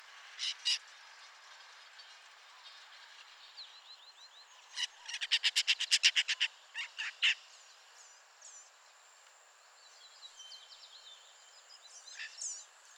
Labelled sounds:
White-fronted Amazon (Amazona albifrons)
- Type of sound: flight call
- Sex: male
- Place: Puerto Ceiba, Paraíso, Tabasco, Mexico
- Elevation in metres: 0
- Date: 2023-06-17 06:50